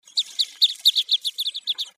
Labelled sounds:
Red Crossbill (Loxia curvirostra)
- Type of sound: flight call
- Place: Vysoké Tatry, Poprad District, Prešov Region, Slovakia
- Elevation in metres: 1300
- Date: 2016-12-29 14:00
- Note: Ac